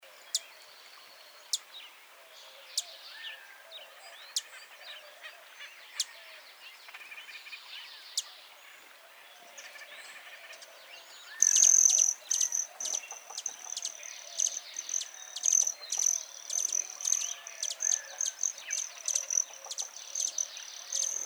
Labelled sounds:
Broad-tailed Hummingbird (Selasphorus platycercus)
- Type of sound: call
- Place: Portal, Arizona, United States
- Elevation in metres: 1400
- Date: 2009-05-13 05:17
- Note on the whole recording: calls of perched adult male; second recording of this individual on this date